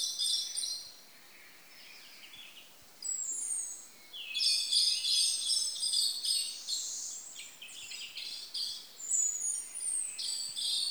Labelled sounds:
Blacksmith Thrush (Turdus subalaris)
- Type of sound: song